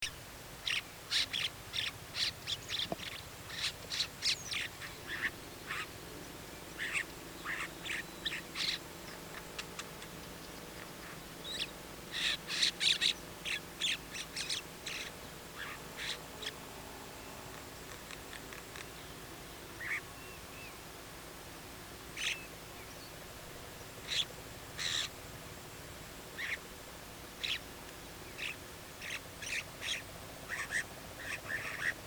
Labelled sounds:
Bank Myna (Acridotheres ginginianus)
- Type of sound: song
- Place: naghnath road amreli, India
- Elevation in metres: 1
- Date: 2011-12-04